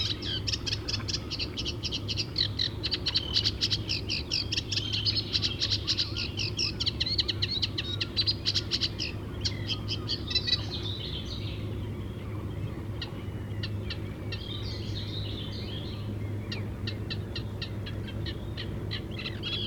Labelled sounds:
Eurasian Reed Warbler (Acrocephalus scirpaceus)
- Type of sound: song